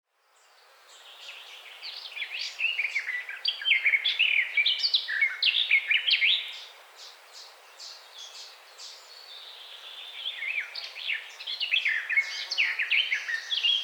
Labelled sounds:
Garden Warbler (Sylvia borin)
- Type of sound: song
- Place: Gmina Iłowo-Osada (near Iłowo-Osada), działdowski, warmińsko-mazurskie, Poland
- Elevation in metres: 140
- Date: 2014-05-14 09:30